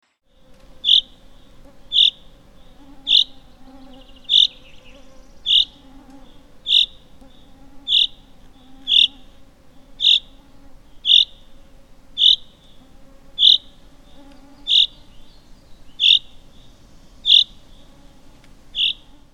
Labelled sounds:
Common Chaffinch (Fringilla coelebs)
- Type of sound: call, song
- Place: Olonetskiy, Russian Federation
- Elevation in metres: 10
- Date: 1992-06-02